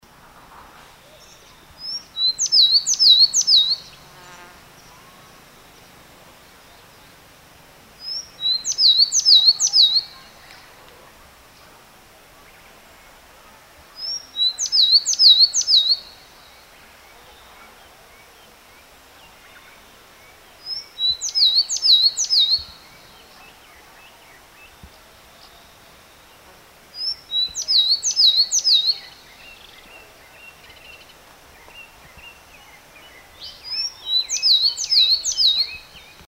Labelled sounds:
Cabanis's Bunting (Emberiza cabanisi)
- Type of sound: song
- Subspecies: cabanisi
- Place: Njotin agricultural fields 2, Njotin, Cameroon
- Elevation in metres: 2050
- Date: 2012-04-05
- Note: After the initial playback of XC99082 this bird came in close into the pine tree line and continued to sing for a while changing it's repertoire a few times